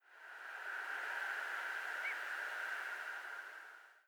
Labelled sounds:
Little Bittern (Ixobrychus minutus)
- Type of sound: flight call
- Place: Tychy Hetmańska (near Tychy), Tychy, śląskie, Poland
- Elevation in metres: 260
- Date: 2019-08-14 22:12
- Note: Nocturnal recording in the city, high pass filter 1600 Hz 12 dB, low pass filter 4000 Hz 6 dB, ZOOM H1